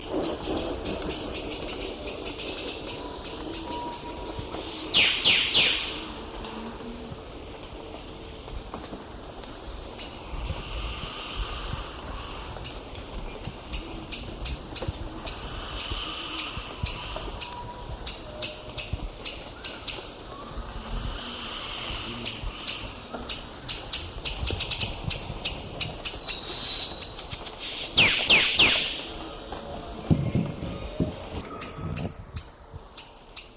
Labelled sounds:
Sooty Thicket Fantail (Rhipidura threnothorax)
- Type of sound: song
- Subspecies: threnothorax
- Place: Waropen Atas, Papua, Indonesia
- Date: 2007-05-10 07:03